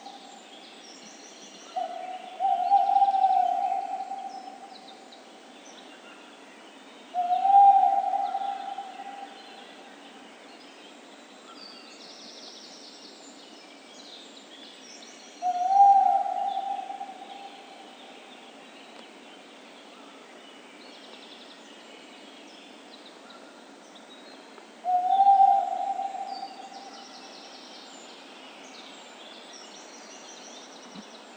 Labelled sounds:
Tawny Owl (Strix aluco)
- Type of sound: song